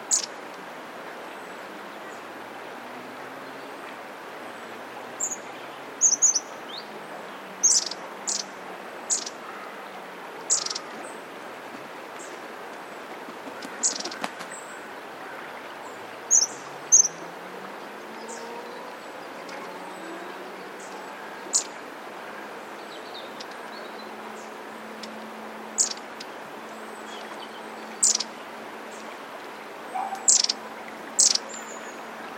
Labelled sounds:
Long-tailed Tit (Aegithalos caudatus)